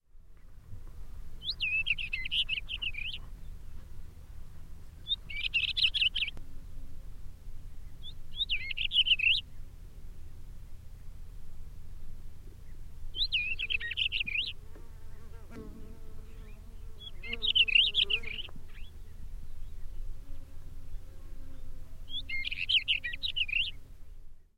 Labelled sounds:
White-crowned Wheatear (Oenanthe leucopyga)
- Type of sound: song
- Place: Abu Simbel, Egypt
- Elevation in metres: 180
- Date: 2010-05-16 07:00